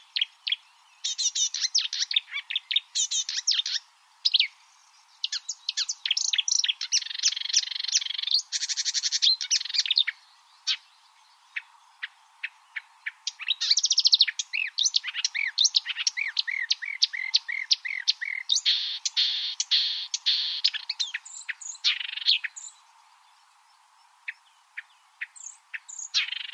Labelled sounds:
Marsh Warbler (Acrocephalus palustris)
- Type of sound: song